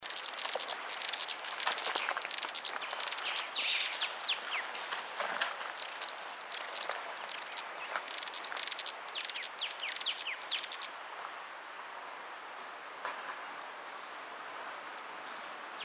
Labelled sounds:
Red-tailed Comet (Sappho sparganurus)
- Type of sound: call
- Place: Middle Cerro Tunari, Cochabamba dept., Bolivia
- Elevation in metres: 3400
- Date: 2014-09-13 08:30
- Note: Chase call given in response to playback from one of several individuals (not sure which was vocalizing) that were foraging amid flowering bushes on steep slope in semi-arid montane growth with scattered agricultural plots